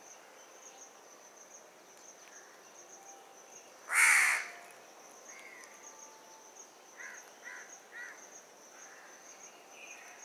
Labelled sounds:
House Crow (Corvus splendens)
- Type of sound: call